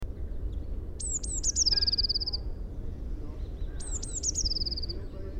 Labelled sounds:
Eurasian Blue Tit (Cyanistes caeruleus)
- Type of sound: song?
- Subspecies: caeruleus
- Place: Dune reserve near Castricum, Noord-Holland, Netherlands
- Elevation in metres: 0
- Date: 2009-04-16 17:20